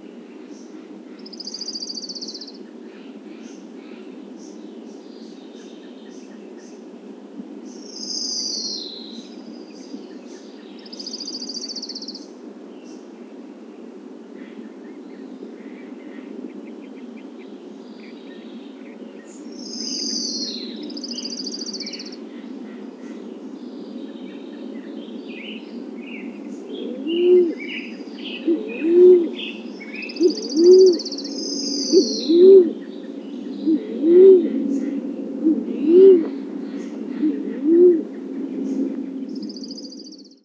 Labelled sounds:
Band-tailed Pigeon (Patagioenas fasciata)
- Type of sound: call